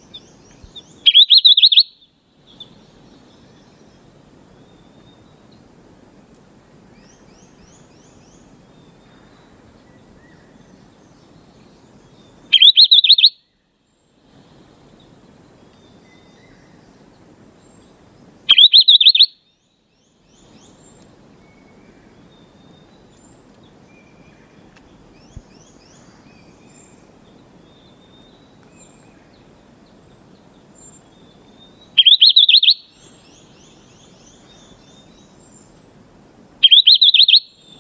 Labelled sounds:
Mishmi Wren-Babbler (Spelaeornis badeigularis)
- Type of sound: song